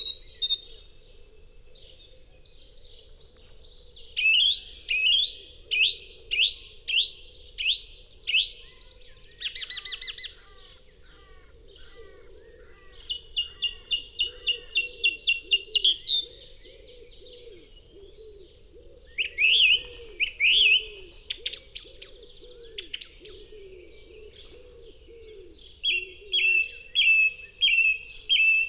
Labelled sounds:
Song Thrush (Turdus philomelos)